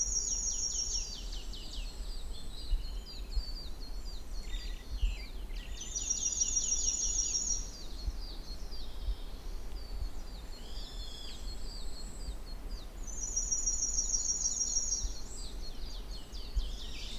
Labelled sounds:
Pale-legged Leaf Warbler (Phylloscopus tenellipes)
- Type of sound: song
- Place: Yeongweol, Gangwon-do, South Korea
- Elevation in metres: 1000
- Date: 2020-06-04 5:28